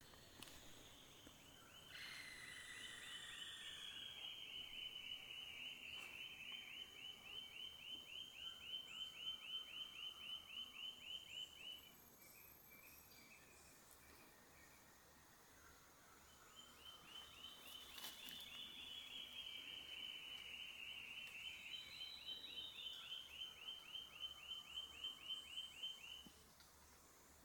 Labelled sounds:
Grey-chested Greenlet (Hylophilus semicinereus)
- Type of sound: song
- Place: Anavilhanas Archipelago, Amazonas, Brazil
- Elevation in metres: 10
- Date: 2020-12-26 10:30